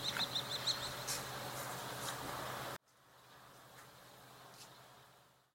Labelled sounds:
Common Kestrel (Falco tinnunculus)
- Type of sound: flight call
- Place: Praia Dona Ana (near Lagos), Faro, Portugal
- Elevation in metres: 0
- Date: 2022-08-29 07:50